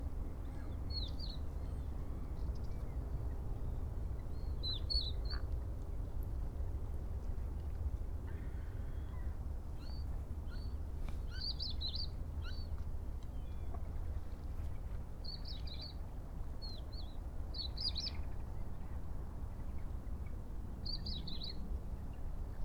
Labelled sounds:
Crested Lark (Galerida cristata)
- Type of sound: song
- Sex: male
- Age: adult
- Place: Almansil (near Faro), Loulé, Faro District, Portugal
- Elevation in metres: 0
- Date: 2022-09-30 12:16